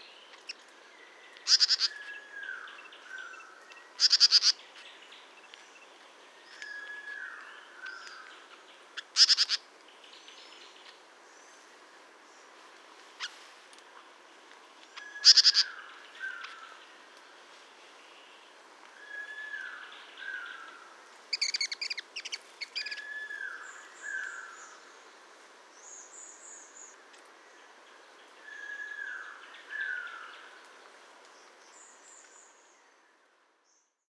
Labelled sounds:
Malagasy Paradise Flycatcher (Terpsiphone mutata)
- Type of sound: call